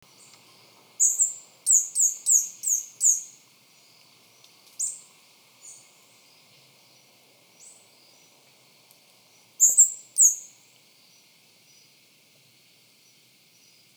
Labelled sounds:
White-chinned Sapphire (Chlorestes cyanus)
- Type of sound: song
- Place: Mucuri, Bahia, Brazil
- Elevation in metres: 40
- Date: 2019-08-23 05:30